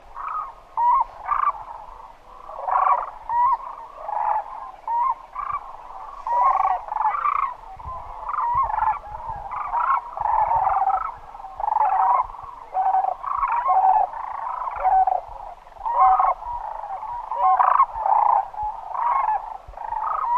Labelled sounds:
Sandhill Crane (Antigone canadensis)
- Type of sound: call
- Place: Whitewater Draw NWR, AZ, United States
- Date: 2007-02-18 06:40
- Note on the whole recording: ID certainty 100%. (Archiv. tape 500 side A track 310 seq. A)